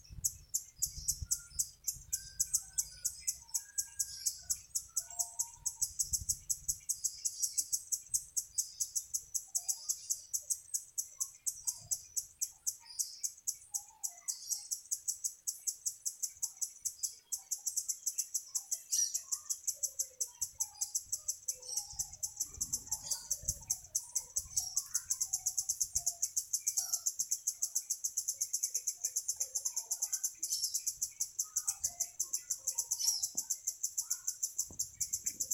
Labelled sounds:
Violet-capped Woodnymph (Thalurania glaucopis)
- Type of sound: song
- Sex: male, uncertain
- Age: adult
- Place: Cananéia, Cananéia, São Paulo, Brazil
- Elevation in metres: 10
- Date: 2020-05-04 11:30